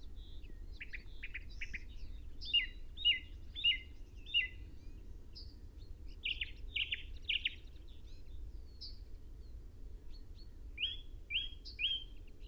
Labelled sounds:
Song Thrush (Turdus philomelos)
- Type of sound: song